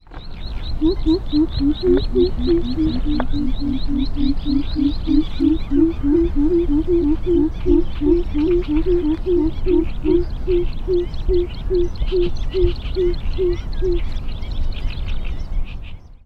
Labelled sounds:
Greater Coucal (Centropus sinensis)
- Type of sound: song
- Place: Lat Krabang, Thailand
- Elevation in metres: 0
- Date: 2020-04-15 08:00